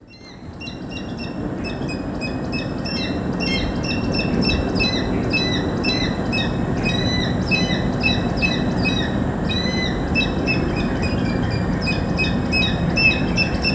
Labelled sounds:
Changeable Hawk-Eagle (Nisaetus cirrhatus)
- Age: juvenile
- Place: Mount Faber Park, Singapore
- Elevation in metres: 100
- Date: 2021-06-24 15:30